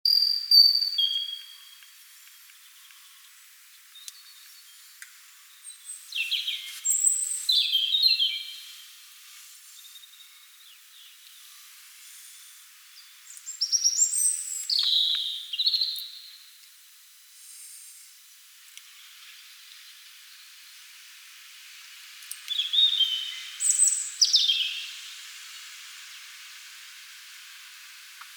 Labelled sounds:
European Robin (Erithacus rubecula)
- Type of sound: song
- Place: Wiesbaden, Hesse, Germany
- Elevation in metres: 150
- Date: 2015-03-30 01:15